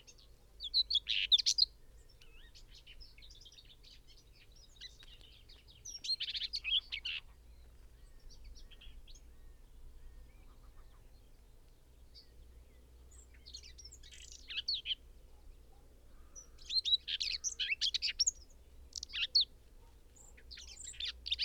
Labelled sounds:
Common Whitethroat (Curruca communis)
- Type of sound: song